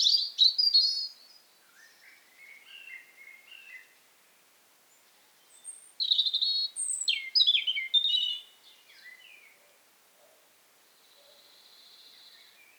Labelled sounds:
European Robin (Erithacus rubecula)
- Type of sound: song